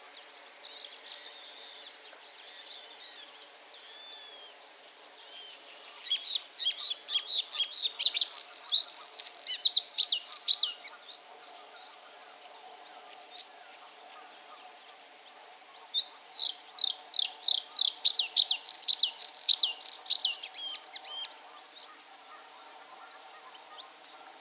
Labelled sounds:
Bluethroat (Luscinia svecica)
- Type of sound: song